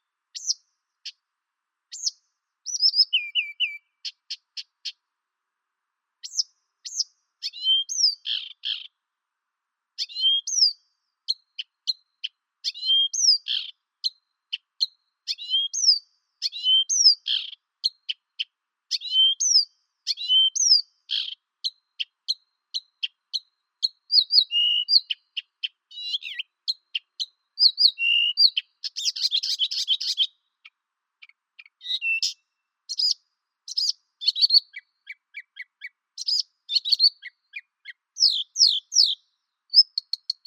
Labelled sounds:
Blyth's Reed Warbler (Acrocephalus dumetorum)
- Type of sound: song